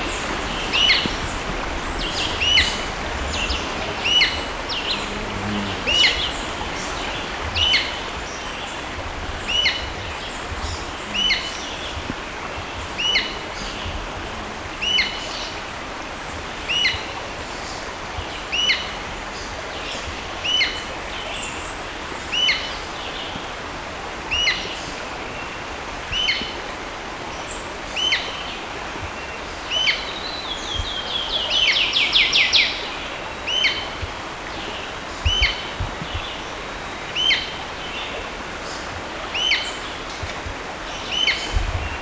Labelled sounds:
Amazonian Royal Flycatcher (Onychorhynchus coronatus)
- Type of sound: call
- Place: Noel Kempff Mercado National Park, El Ecanto, Bolivia
- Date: 2002-11-01 12:10
- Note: Perch height 5 m. Distance to mike: 10 m. Response to playback. Bird approached on playback. series of calls. Habitat: Evergreen lowland forest, Terra firme forest, Stream side. Ref: NKM03B153